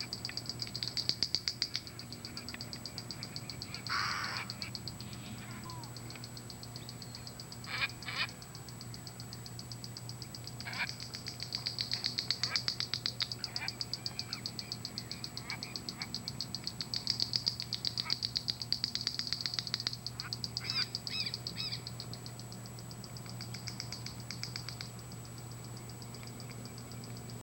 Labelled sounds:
Wren-like Rushbird (Phleocryptes melanops)
- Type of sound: song